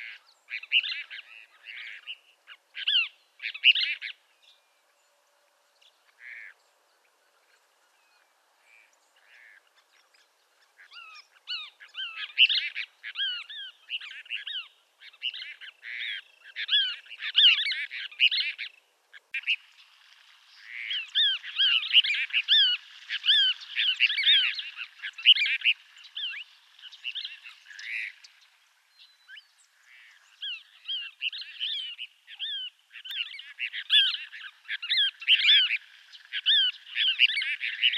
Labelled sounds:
Cassin's Kingbird (Tyrannus vociferans)